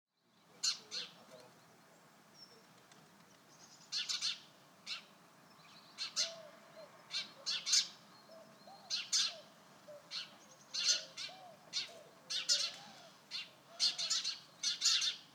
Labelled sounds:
House Sparrow (Passer domesticus)
- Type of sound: alarm call
- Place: Cordes-sur-Ciel, Tarn, Occitanie, France
- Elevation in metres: 280
- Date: 2023-01-03 17:20
- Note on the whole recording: High-pass filtered. d100 + esm aom5024